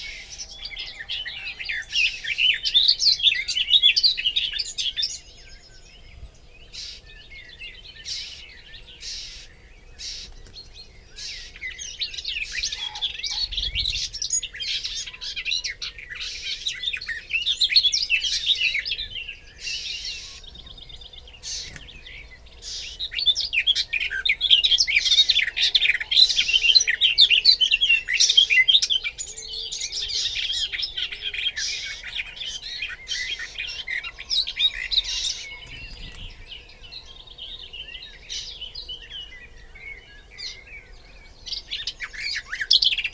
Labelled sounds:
Garden Warbler (Sylvia borin)
- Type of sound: song